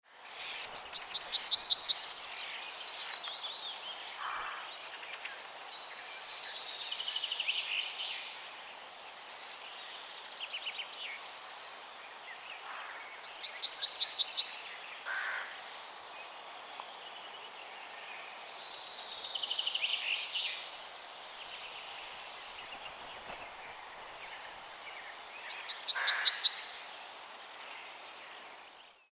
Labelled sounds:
Yellowhammer (Emberiza citrinella)
- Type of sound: song
- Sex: male
- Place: Jyväskylä sub-region (near Jyväskylä), Jyväskylä, Central Finland, Finland
- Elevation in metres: 100
- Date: 2018-06-11 06:30